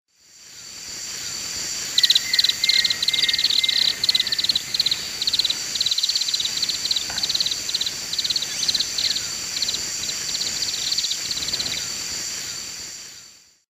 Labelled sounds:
White-banded Swallow (Atticora fasciata)
- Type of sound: call
- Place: Pastaza: Kapawi area, left bank Río Pastaza, Ecuador
- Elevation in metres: 250